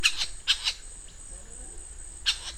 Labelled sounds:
Velasquez's Woodpecker (Melanerpes santacruzi)
- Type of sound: call
- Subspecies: polygrammus
- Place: Salto de Agua, Pijijiapan, Chiapas, Mexico
- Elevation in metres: 10
- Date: 2018-09-05 12:30